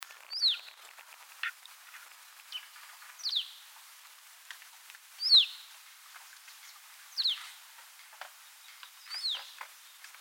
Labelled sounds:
Long-billed Pipit (Anthus similis)
- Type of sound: song
- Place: Aseer Province, Saudi Arabia
- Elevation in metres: 1100
- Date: 2014-01-23 11:30